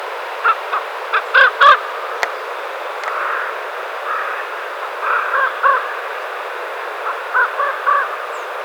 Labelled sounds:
Northern Raven (Corvus corax)
- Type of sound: call, song
- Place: Baikal Ringing Station, Tankhoy, Irkutsk, Russian Federation
- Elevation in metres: 440
- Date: 2018-05-22 07:45